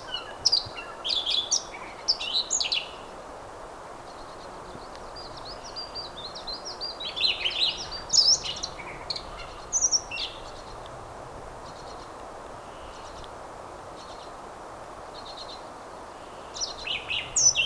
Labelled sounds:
Siberian Rubythroat (Calliope calliope)
- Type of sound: song